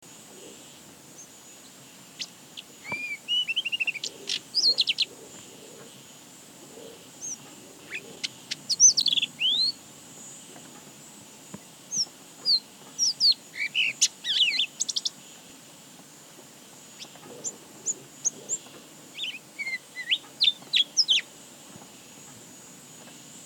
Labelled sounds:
Sabota Lark (Calendulauda sabota)
- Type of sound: song
- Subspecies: bradfieldi
- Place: Karoo National Park, South Africa
- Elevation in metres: 1000
- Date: 2013-01-25 07:30